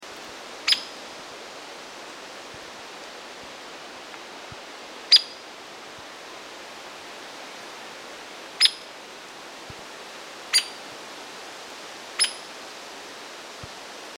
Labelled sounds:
Hairy Woodpecker (Leuconotopicus villosus)
- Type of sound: call
- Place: Mugaha Marsh, Mackenzie, British Columbia, Canada
- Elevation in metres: 650
- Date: 2016-08-15 16:00